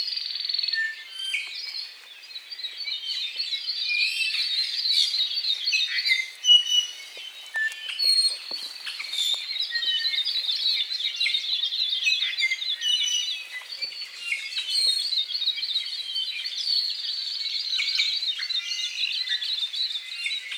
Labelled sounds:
Hawaii Akepa (Loxops coccineus)